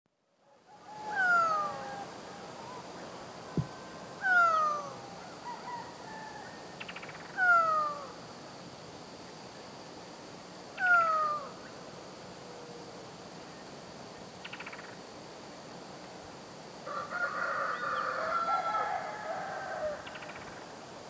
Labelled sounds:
Collared Forest Falcon (Micrastur semitorquatus)
- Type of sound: song
- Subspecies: naso
- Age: juvenile
- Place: Distrito Metropolitano de Quito, Pichincha, Parroquia Nanegalito, Nueva Granada, Hacienda Los Yumbos, Ecuador
- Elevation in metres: 1600
- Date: 2020-07-06 06:00